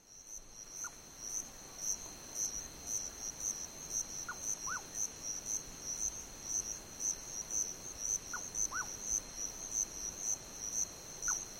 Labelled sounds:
Freckled Nightjar (Caprimulgus tristigma)
- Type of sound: song
- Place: Dindefelo, Senegal
- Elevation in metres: 370
- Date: 2016-03-21 22:30
- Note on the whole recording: 2 males responding to each other after playback. This is the first record of Freckled Nightjar for Senegal